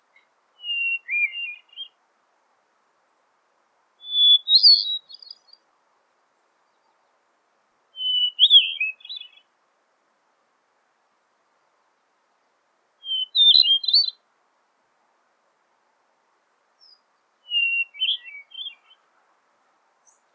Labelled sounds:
Hermit Thrush (Catharus guttatus)
- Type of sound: song
- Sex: male
- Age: adult
- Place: Sierra Nevada (near Bishop), Inyo County, California, United States
- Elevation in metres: 3300
- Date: 2019-07-25 09:00
- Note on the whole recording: Lodgepole Pine Forest Tascam DR-05 Audacity